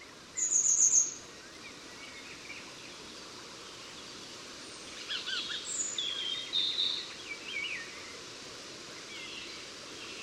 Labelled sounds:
Grey Wagtail (Motacilla cinerea)
- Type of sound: song